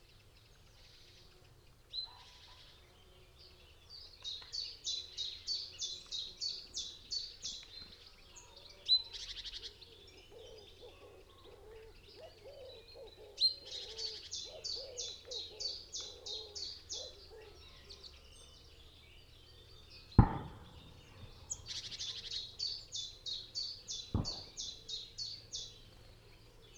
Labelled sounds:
Common Chiffchaff (Phylloscopus collybita)
- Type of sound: song